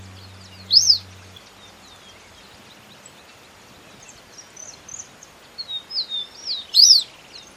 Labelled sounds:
Southern Scrub Flycatcher (Sublegatus modestus)
- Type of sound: call
- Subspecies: brevirostris
- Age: adult
- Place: Parque Estadual do Esphinillo Barra do Quaraí, Brazil
- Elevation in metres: 70
- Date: 2021-11-04 7:43